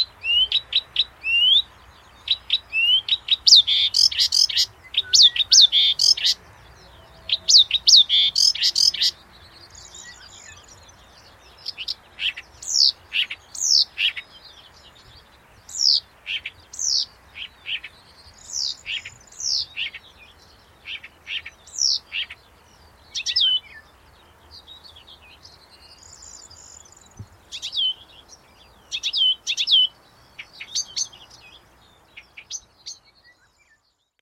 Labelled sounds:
Blyth's Reed Warbler (Acrocephalus dumetorum)
- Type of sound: song